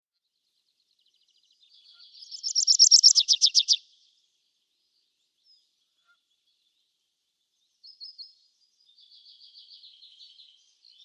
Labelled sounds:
Tree Pipit (Anthus trivialis)